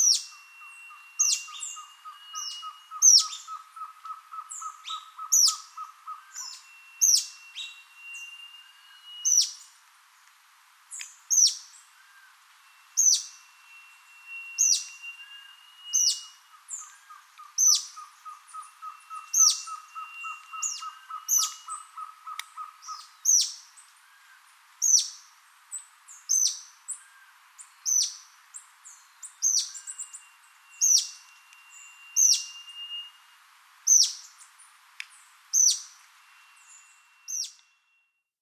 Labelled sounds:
Grey-bellied Spinetail (Synallaxis cinerascens)
- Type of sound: call